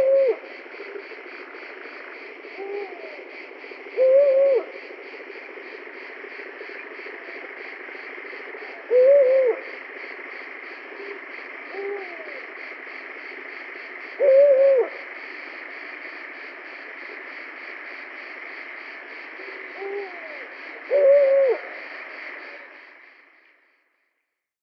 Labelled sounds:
Eurasian Eagle-Owl (Bubo bubo)
- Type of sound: song